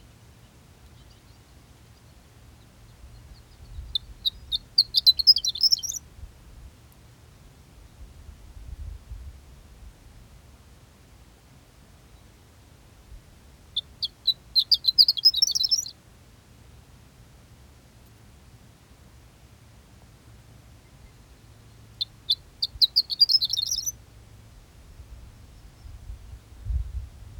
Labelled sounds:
Horned Lark (Eremophila alpestris)
- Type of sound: song